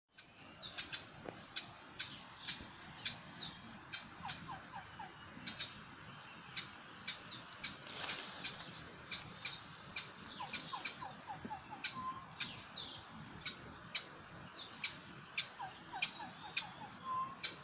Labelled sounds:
Rufous-and-white Wren (Thryophilus rufalbus)
- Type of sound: call, song
- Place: El Valle de Antón, Coclé Province, Panama
- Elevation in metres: 600
- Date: 2021-09-18 06:29